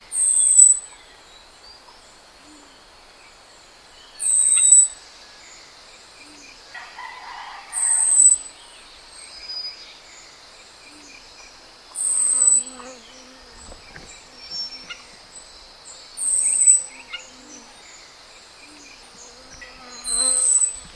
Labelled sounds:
Long-tailed Bush Warbler (Locustella caudata)
- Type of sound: call, song
- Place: Mount Kitanglad, Mindanao, Philippines
- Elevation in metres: 2500
- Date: 2015-01-20 08:30